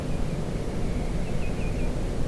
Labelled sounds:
Greater Yellowlegs (Tringa melanoleuca)
- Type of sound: flight call, nocturnal flight call
- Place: Dover, Kent County, Delaware, United States
- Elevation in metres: 10
- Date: 2016-05-12 21:00